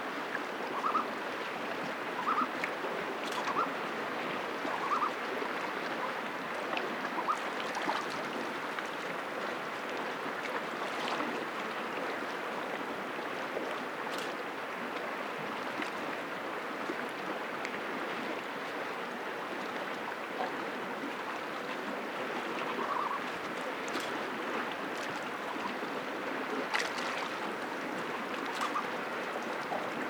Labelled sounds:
Common Eider (Somateria mollissima)
- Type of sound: begging call, call
- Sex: female
- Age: juvenile
- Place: Jökulsárlón, Iceland
- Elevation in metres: 0
- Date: 2018-08-08 06:00